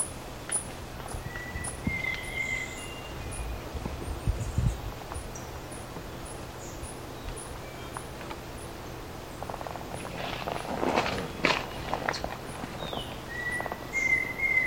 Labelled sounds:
White-bellied Antpitta (Grallaria hypoleuca)
- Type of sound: song
- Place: Camp 1 Mirador, Volcan Sumaco, Provincia de Napo, Ecuador
- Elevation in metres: 1600
- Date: 2003-11-06 16:00